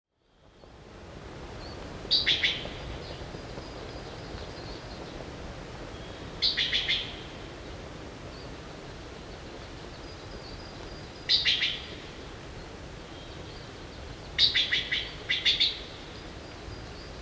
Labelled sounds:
Yellow-billed Blue Magpie (Urocissa flavirostris)
- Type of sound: call
- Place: near Mangengoth, Helambu region, Nepal
- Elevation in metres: 3300
- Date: 2023-03-08 08:00